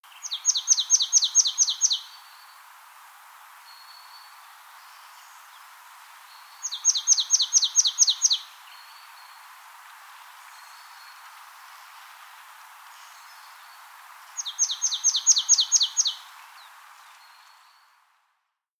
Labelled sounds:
Marsh Tit (Poecile palustris)
- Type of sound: song
- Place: Cudrefin, Broye-Vully, Vaud, Switzerland
- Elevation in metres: 420
- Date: 2017-02-25 11:30